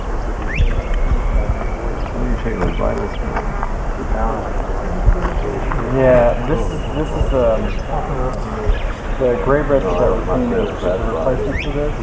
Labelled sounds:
Nutting's Flycatcher (Myiarchus nuttingi)
- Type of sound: call
- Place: Mexico Oaxaca, El Yagul Ruins, Mexico
- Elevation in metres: 1700
- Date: 1995-02-26